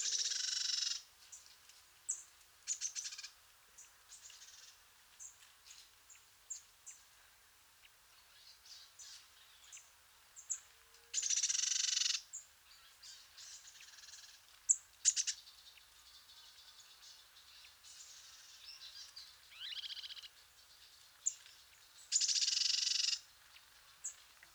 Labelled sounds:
Bridled Titmouse (Baeolophus wollweberi)
- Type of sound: call